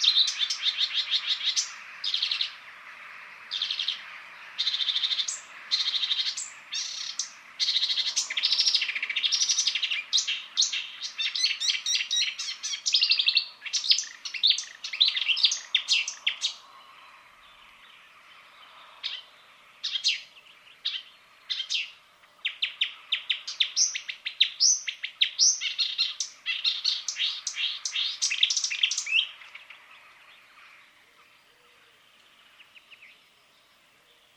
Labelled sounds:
Marsh Warbler (Acrocephalus palustris)
- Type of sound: song